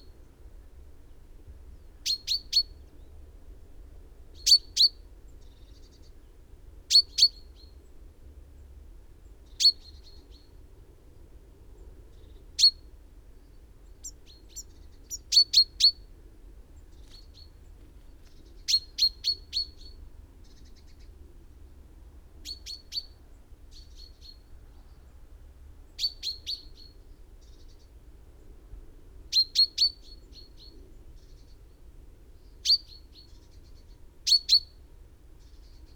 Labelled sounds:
Common Chaffinch (Fringilla coelebs)
- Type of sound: call